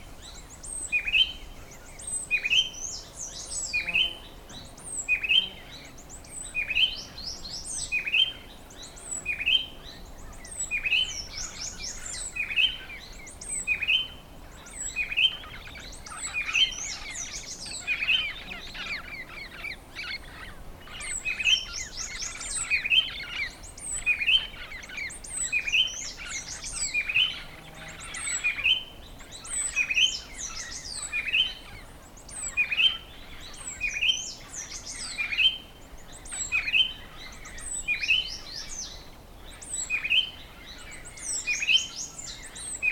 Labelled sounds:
Grey-breasted Wood Wren (Henicorhina leucophrys)